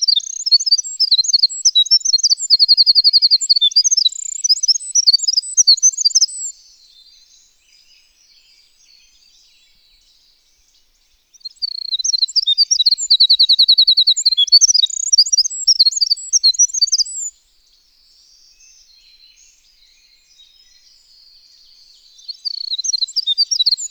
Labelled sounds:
Winter Wren (Troglodytes hiemalis)
- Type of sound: song